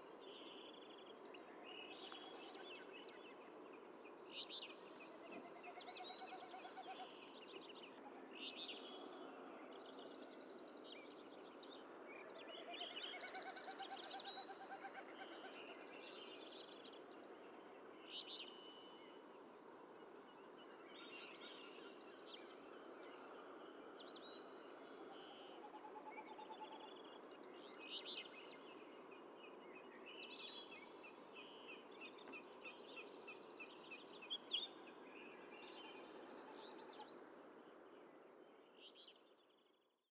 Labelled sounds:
Wilson's Snipe (Gallinago delicata)
- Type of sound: song